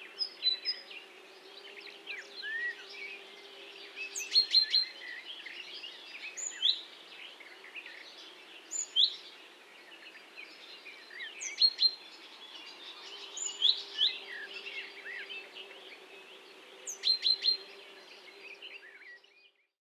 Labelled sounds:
Great Tit (Parus major)
- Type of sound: call